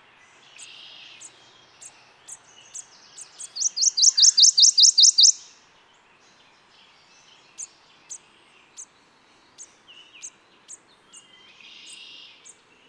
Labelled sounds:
Prothonotary Warbler (Protonotaria citrea)